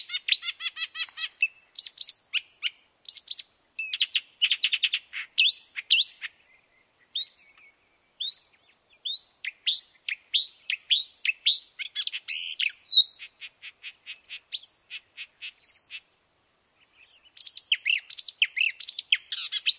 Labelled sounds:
Marsh Warbler (Acrocephalus palustris)